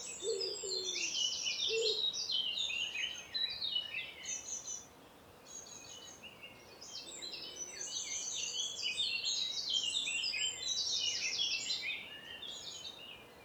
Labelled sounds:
Common Wood Pigeon (Columba palumbus)
- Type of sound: song